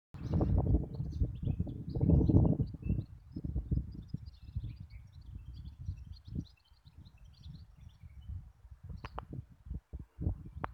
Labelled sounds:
Yellow-crowned Canary (Serinus flavivertex)
- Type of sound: call
- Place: Rongai, Rombo, Kilimanjaro Region, Tanzania
- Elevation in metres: 2000
- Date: 2018-08-10 10:43